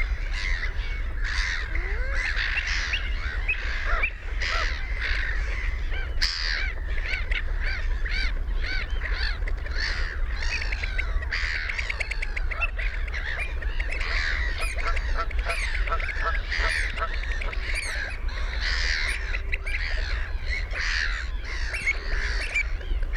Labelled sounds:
Black-headed Gull (Chroicocephalus ridibundus)